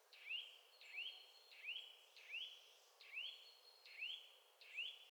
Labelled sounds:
Eurasian Nuthatch (Sitta europaea)
- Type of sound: song
- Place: Verrone, Biella, Piedmont, Italy
- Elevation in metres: 260
- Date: 2014-04-02 07:00